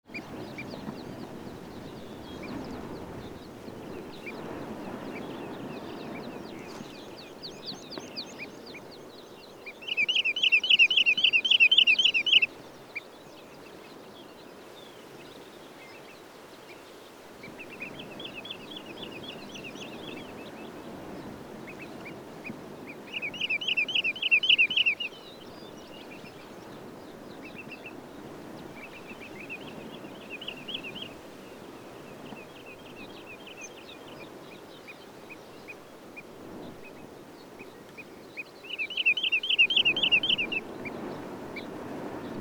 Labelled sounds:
Wood Sandpiper (Tringa glareola)
- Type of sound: song
- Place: Tavvavuoma, Lappland, Sweden
- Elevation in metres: 547
- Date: 2010-06-23 07:06
- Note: Divergent song with Eurasian dotterel-ish call